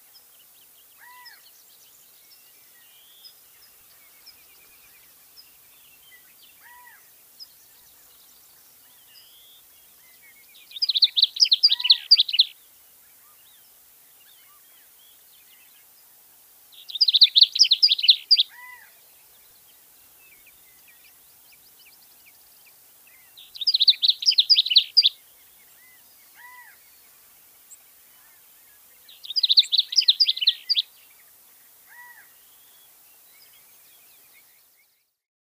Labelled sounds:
Bell's Sparrow (Artemisiospiza belli)
- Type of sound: song